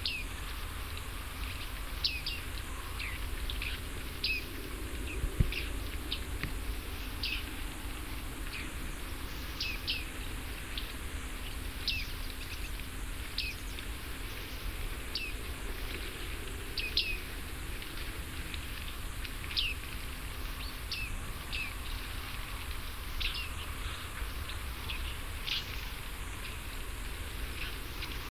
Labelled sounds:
Bearded Reedling (Panurus biarmicus)
- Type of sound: call